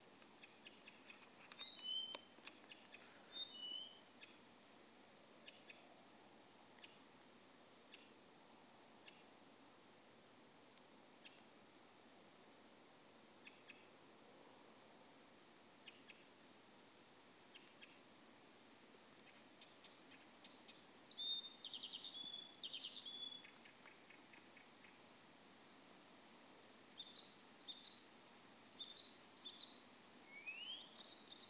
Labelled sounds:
Blyth's Reed Warbler (Acrocephalus dumetorum)
- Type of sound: song
- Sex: male
- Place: Midtre Sørum, Steinssletta, Hole, Viken, Norway
- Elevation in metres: 90
- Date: 2021-07-01 01:20